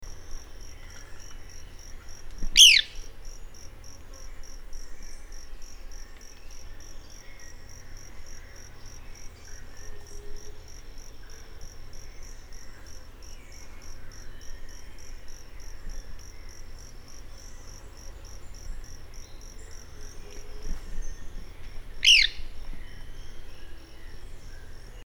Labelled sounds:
White-collared Manakin (Manacus candei)
- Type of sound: call
- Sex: male
- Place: Eco Finca Luna del Puente, Santa Cruz de Yojoa, Departamento de Cortés, Honduras
- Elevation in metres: 650
- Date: 2019-07-04 12:45
- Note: Same individual as XC486163